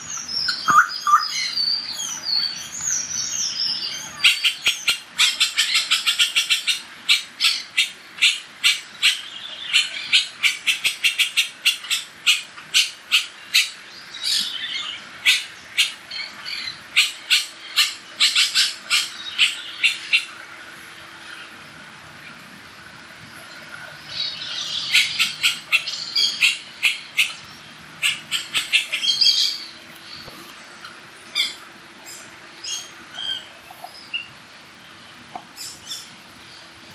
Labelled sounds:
Yellow-rumped Cacique (Cacicus cela)
- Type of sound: alarm call, song
- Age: adult
- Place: Setor Samambaia, mata seca, perto da UFG-Agronomia, Goiânia-Goiás, Brazil
- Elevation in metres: 750
- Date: 2020-03-17 7:29